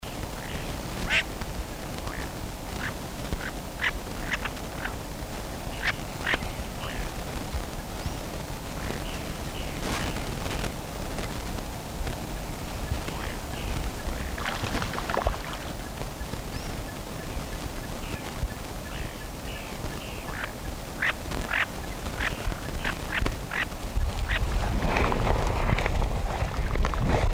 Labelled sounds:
Andean Teal (Anas andium)
- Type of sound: call
- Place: Laguna La Cubierta (origen Quebrada San Pacho), PN Los Nevados, Risaralda, Colombia
- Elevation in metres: 3850
- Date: 1998-11-30 14:00
- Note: Original cut. Also Oxyura jamaicensis